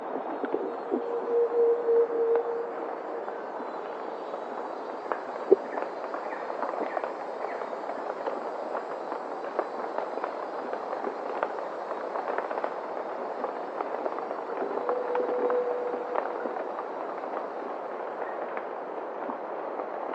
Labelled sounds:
Variegated Antpitta (Grallaria varia)
- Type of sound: song
- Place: Kourou, Eaux-Claires, French Guiana
- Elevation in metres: 10
- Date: 2018-04-07 09:00